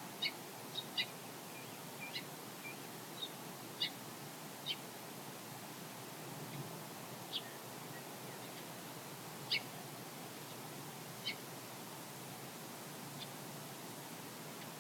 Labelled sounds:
Eurasian Tree Sparrow (Passer montanus)